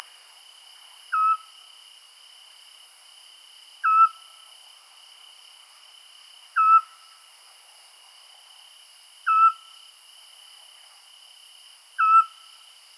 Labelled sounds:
Eurasian Scops Owl (Otus scops)
- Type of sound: song
- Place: Arrondissement de Narbonne (near Vinassan), Aude, Occitanie, France
- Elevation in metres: 0
- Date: 2021-07-30 22:00